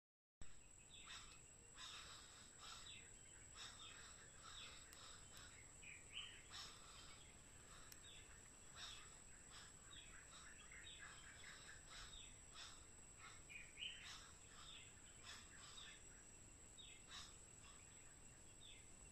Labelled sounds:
Capuchin Babbler (Turdoides atripennis)
- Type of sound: call
- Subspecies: atripennis
- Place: Wulki Farm, Careysburg, Montserrado, Liberia
- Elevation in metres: 30
- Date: 2021-01-17 12:00